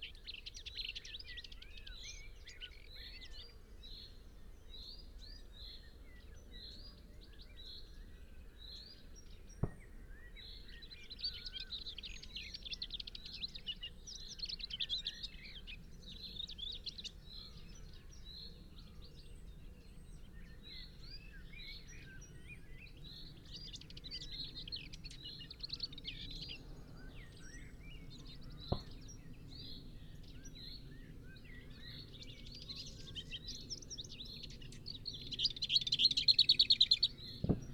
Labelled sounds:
Lesser Whitethroat (Curruca curruca)
- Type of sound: song